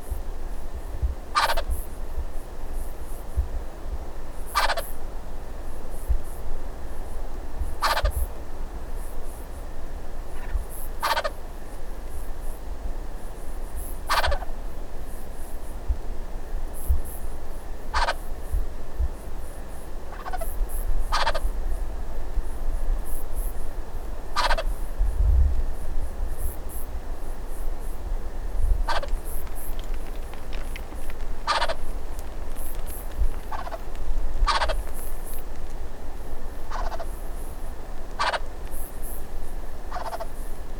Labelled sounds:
Western Screech Owl (Megascops kennicottii)
- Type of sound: begging call